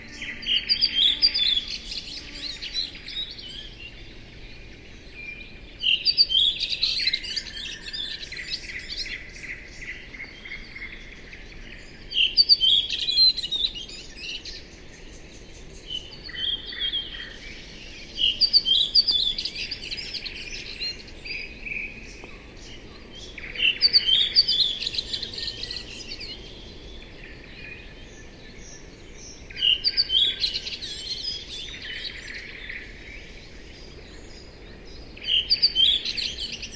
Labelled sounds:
Redwing (Turdus iliacus)
- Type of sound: song
- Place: Filmsjön, Uppland, Sweden
- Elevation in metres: 20
- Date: 2019-06-09 01:53